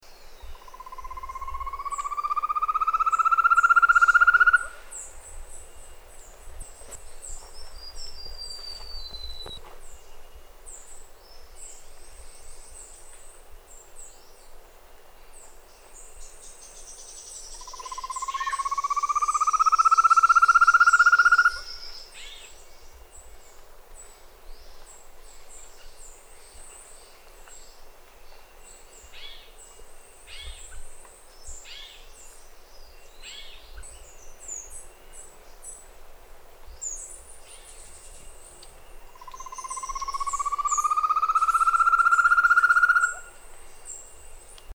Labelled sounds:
Rufous-tailed Antthrush (Chamaeza ruficauda)
- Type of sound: song
- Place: Itatiaia National Park - highlands, Brazil
- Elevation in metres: 2200
- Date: 2017-06-17 08:30